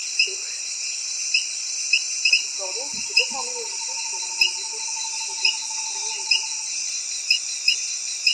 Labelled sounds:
Foothill Screech Owl (Megascops roraimae)
- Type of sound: song
- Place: Roura, Crique Saint-Georges, French Guiana
- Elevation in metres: 10
- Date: 2019-02-02 18:30